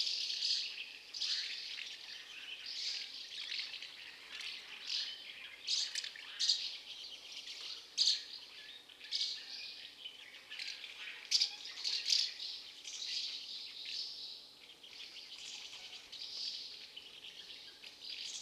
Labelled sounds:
Common House Martin (Delichon urbicum)
- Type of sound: flight call